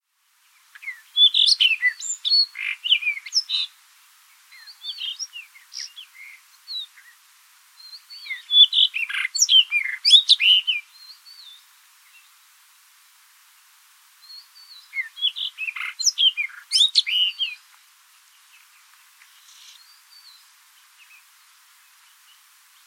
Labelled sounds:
Cape Rock Thrush (Monticola rupestris)
- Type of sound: song
- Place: Bathurst, Kap River District, Eastern Cape, South Africa
- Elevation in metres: 190
- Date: 2017-01-14 07:27